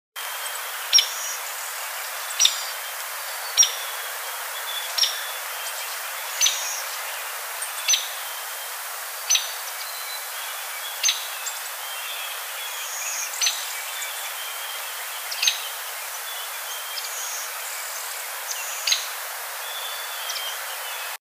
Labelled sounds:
Hairy Woodpecker (Leuconotopicus villosus)
- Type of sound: call, pik calls
- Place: Elsen's Hill, DuPage County, Illinois, United States
- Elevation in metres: 240
- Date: 2016-04-27 06:42